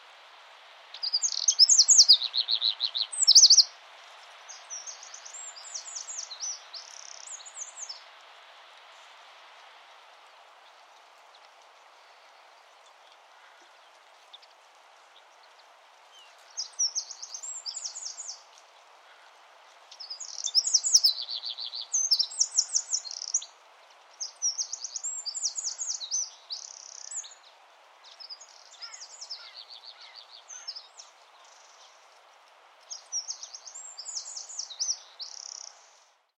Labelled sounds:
Eurasian Wren (Troglodytes troglodytes)
- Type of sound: song